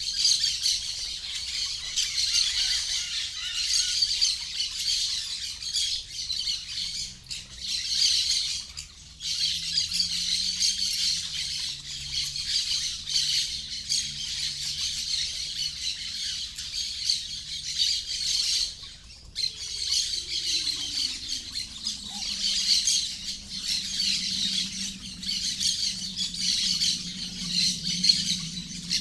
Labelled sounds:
Yellow-chevroned Parakeet (Brotogeris chiriri)
- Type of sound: song